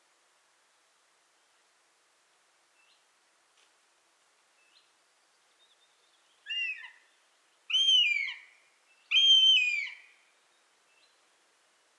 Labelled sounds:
Northern Goshawk (Accipiter gentilis)
- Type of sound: begging call